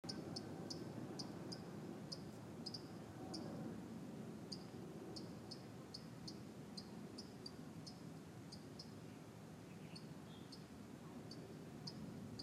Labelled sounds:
Yellow-streaked Warbler (Phylloscopus armandii)
- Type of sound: call
- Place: Hong Kong, Southern District, Hong Kong Island, China
- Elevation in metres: 220
- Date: 2018-12-14 08:30